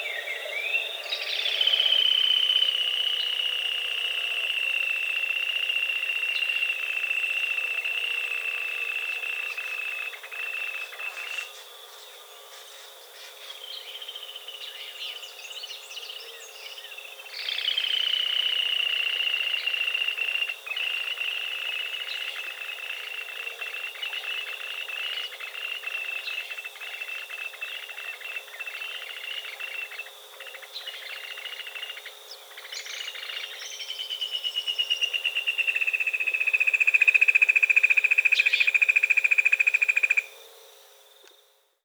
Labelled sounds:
Russet-crowned Crake (Rufirallus viridis)
- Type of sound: song
- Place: Zamora-Chinchipe: between Chito turnoff and Balsas, Ecuador
- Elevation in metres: 1200
- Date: 2023-02-09 12:00